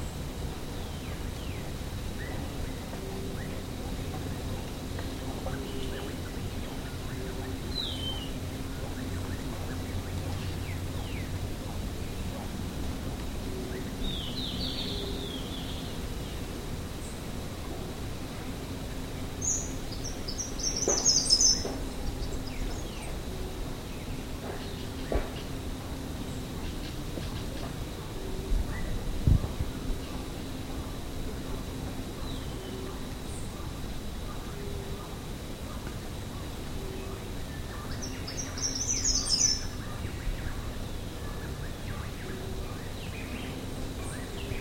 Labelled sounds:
Grey-throated Warbler (Myiothlypis cinereicollis)
- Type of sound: song